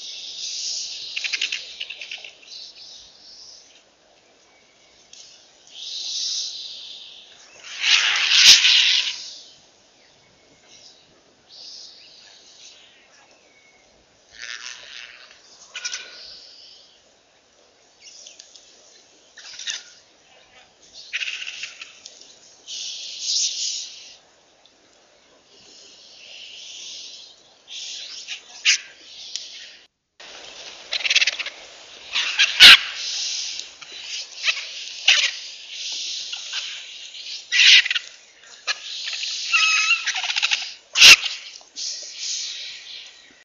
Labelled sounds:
White-backed Vulture (Gyps africanus)
- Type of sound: call